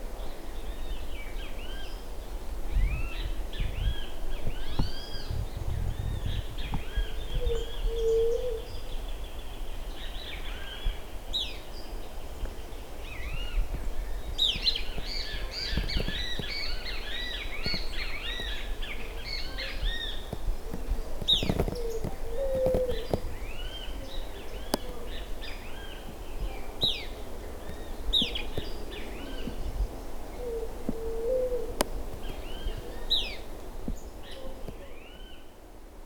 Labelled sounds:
Euler's Flycatcher (Lathrotriccus euleri)